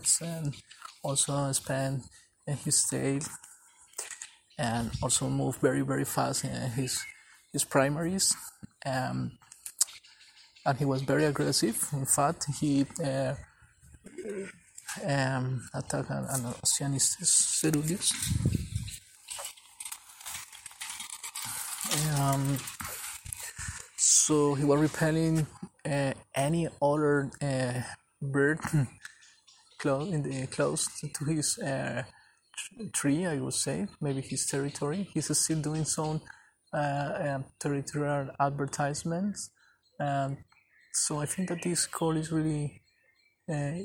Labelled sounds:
Common Blackbird (Turdus merula)
- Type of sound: song